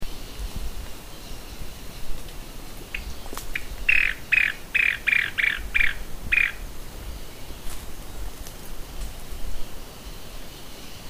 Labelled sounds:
Ochre-faced Tody-Flycatcher (Poecilotriccus plumbeiceps)
- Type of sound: song
- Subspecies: viridiceps
- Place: Sendero El Negrito, PN Calilegua, Jujuy, Argentina
- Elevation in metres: 700
- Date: 2013-01-28 18:00